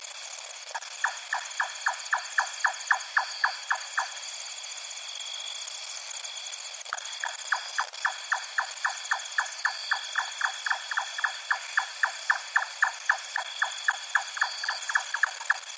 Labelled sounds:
Large-tailed Nightjar (Caprimulgus macrurus)
- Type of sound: song
- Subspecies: schlegelii
- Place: near Los Palos, East Timor
- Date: 2005-05-12